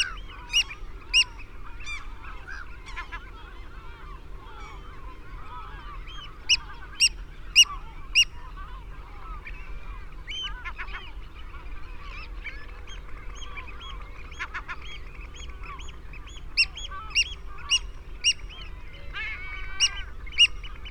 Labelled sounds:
Eurasian Oystercatcher (Haematopus ostralegus)